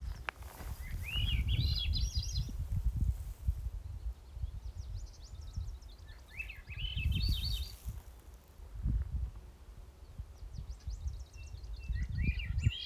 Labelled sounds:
Swainson's Thrush (Catharus ustulatus)
- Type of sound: song
- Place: Humboldt Bay National Wildlife Refuge, Humboldt Co., California, United States
- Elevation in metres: 0
- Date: 2023-06-08 13:30